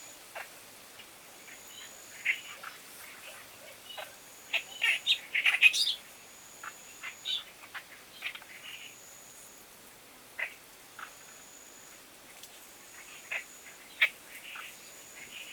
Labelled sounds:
Clamorous Reed Warbler (Acrocephalus stentoreus)